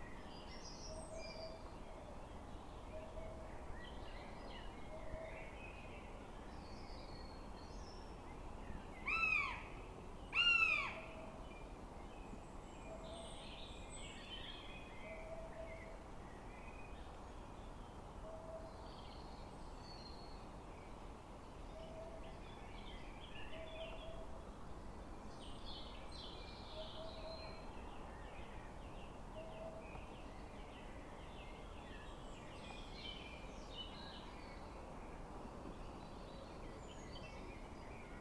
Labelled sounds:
Northern Goshawk (Accipiter gentilis)
- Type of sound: call